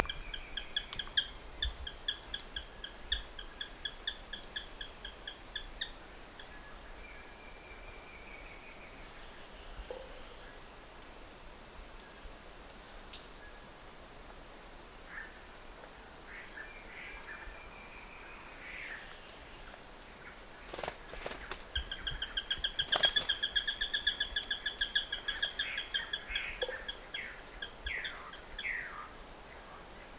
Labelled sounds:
Red-stained Woodpecker (Veniliornis affinis)
- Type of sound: song
- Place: Canaã dos Carajás, Pará, Brazil
- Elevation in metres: 700
- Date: 2023-04-05 07:30